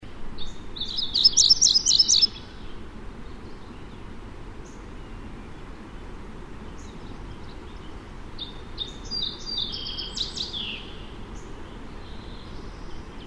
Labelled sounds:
MacGillivray's Warbler (Geothlypis tolmiei)
- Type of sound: song
- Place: Beartrap Meadow, Tahoe National Forest (near Calpine), Sierra, California, United States
- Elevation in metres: 2100
- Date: 2000-06-12 10:15
- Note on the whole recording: Same birds as recorded in XC378420